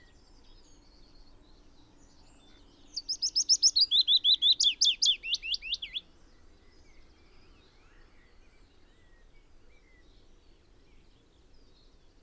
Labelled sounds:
Willow Warbler (Phylloscopus trochilus)
- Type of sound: song